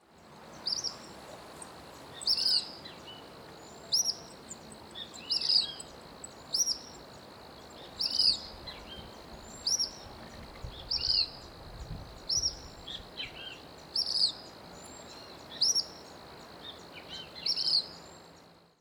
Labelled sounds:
Black Phoebe (Sayornis nigricans)
- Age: adult
- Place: UWC Costa Rica - San Isidro, Costa Rica
- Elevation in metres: 1600
- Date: 2022-04-02 10:00